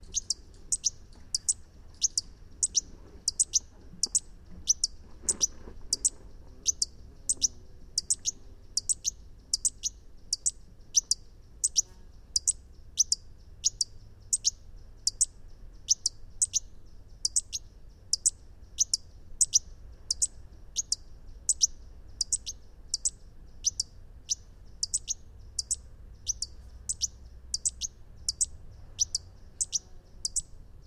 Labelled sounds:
Mexican Violetear (Colibri thalassinus)
- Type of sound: song
- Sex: male
- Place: Mex, Jalisco, Volcano de Colima, Mexico
- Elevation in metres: 3700
- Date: 2017-01-07 09:00
- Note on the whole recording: wildtronics mono amplified DR05 Perched on dead branch